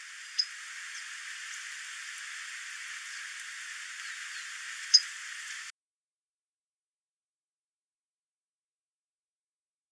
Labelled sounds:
Blue Grosbeak (Passerina caerulea)
- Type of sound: call
- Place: Ahakhav Tribal Preserve, Parker, La Paz County, Arizona, United States
- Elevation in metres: 110
- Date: 2014-06-03 07:00